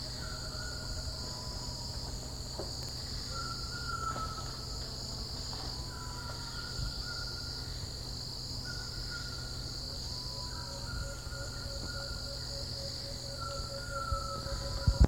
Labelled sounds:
Ochre-striped Antpitta (Grallaria dignissima)
- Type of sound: song
- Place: Sacha Lodge, Rio Napo, Orellana, Ecuador
- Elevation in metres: 240
- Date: 2001-05-01 08:15